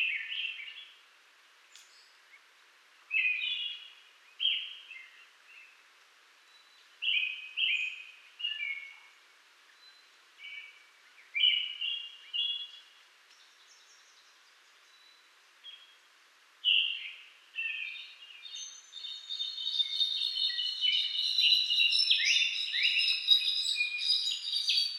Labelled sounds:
Black Thrush (Turdus infuscatus)
- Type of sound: song